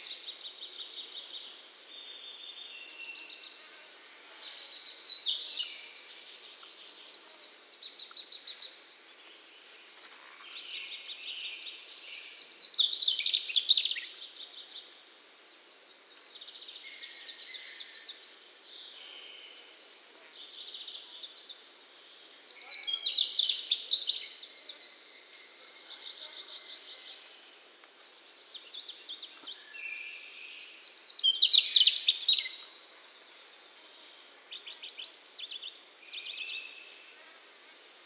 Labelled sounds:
Mugimaki Flycatcher (Ficedula mugimaki)